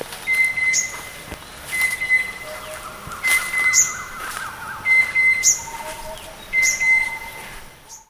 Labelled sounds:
Chestnut-winged Cuckoo (Clamator coromandus)
- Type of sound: song
- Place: Khao Look Chang Temple, Petchaburi, Thailand
- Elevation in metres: 10
- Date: 2015-03-31 08:00